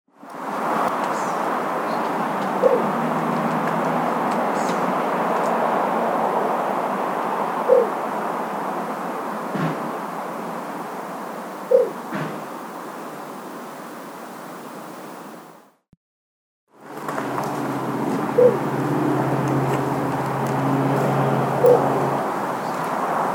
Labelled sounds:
Russet-crowned Motmot (Momotus mexicanus)
- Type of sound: song
- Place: Totolapan, Oaxaca, Mexico
- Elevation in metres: 1100
- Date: 2017-12-26 07:30
- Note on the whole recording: Response to playback from an individual about 3-5m up in deciduous tropical woodland in small canyon